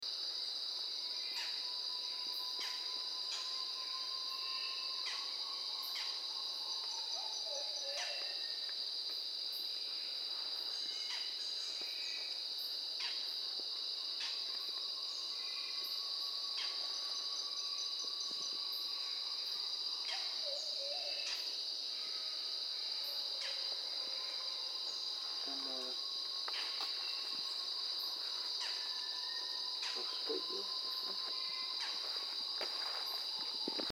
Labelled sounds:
Lineated Foliage-gleaner (Syndactyla subalaris)
- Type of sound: call
- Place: Within hour walk, down Plataforma, San Martin, Peru
- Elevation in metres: 1500
- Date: 2013-09-22 06:33
- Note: Hi! Dusky-cheeked Foliage-gleaner, these calls which remind me of Eurasian Coot (Fulica atra)? Best, Herman